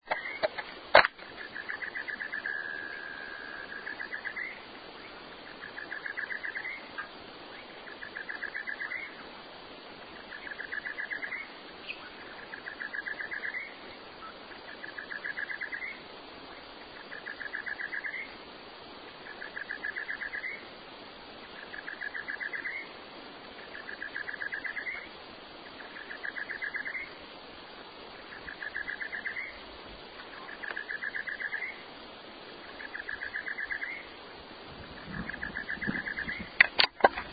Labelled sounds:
Least Nighthawk (Chordeiles pusillus)
- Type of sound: song
- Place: Ponte Alta do Tocantins, Brazil
- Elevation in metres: 294
- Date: 2010-11-13 18:33